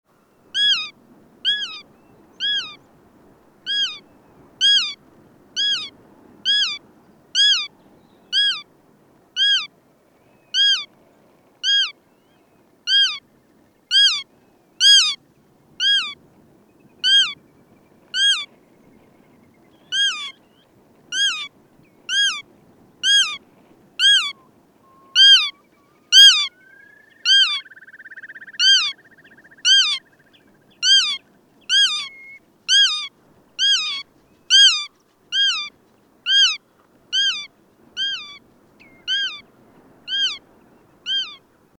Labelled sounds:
Black-tailed Godwit (Limosa limosa)
- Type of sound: alarm call
- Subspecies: islandica
- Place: Selfoss, Iceland
- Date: 2011-06-04 06:15